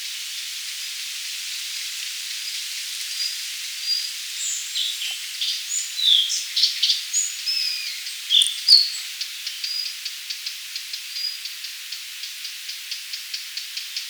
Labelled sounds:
Collared Flycatcher (Ficedula albicollis)
- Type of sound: alarm call, countersong, imitations, mimicry, song
- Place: Zommange, Moselle, Grand Est, France
- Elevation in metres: 240
- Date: 2017-06-04 17:00
- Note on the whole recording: Eurasian reed warbler / Blackcap imitation